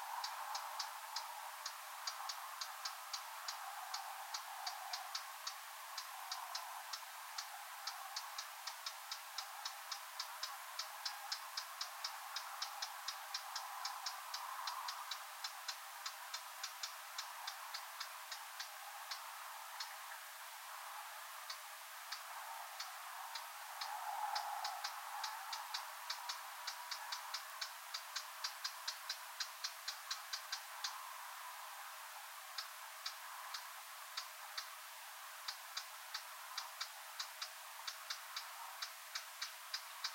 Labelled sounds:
Eurasian Blackcap (Sylvia atricapilla)
- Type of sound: alarm call